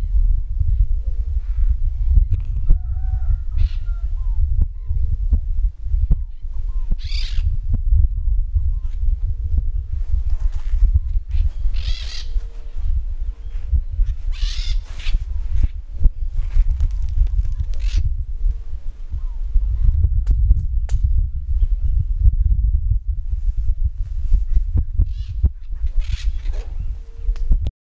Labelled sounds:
Peach-fronted Parakeet (Eupsittula aurea)
- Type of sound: call